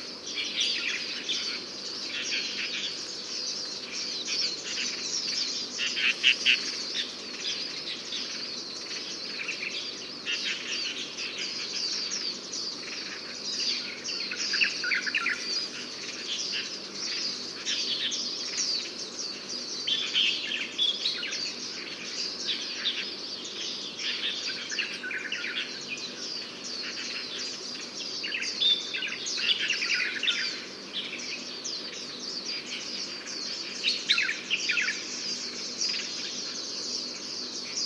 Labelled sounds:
Light-vented Bulbul (Pycnonotus sinensis)